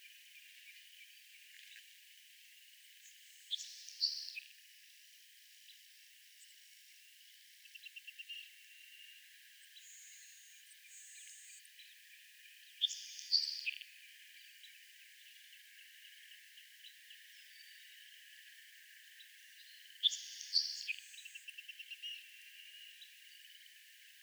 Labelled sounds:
Nelson's Sparrow (Ammospiza nelsoni)
- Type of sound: song